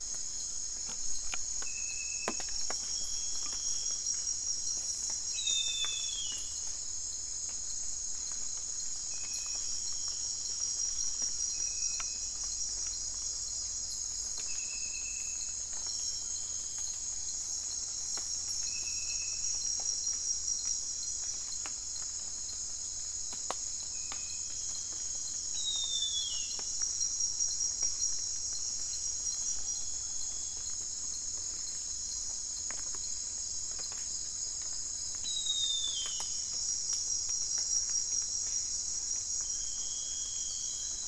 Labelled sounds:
Black-faced Hawk (Leucopternis melanops)
- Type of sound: call
- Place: Huairapacha, Orellana, Ecuador
- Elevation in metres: 300
- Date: 2014-09-26 17:00
- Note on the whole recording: Bosque colinado. Adult bird perched